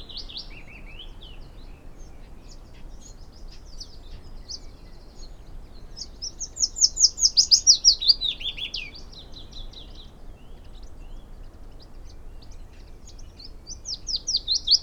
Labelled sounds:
Willow Warbler (Phylloscopus trochilus)
- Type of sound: song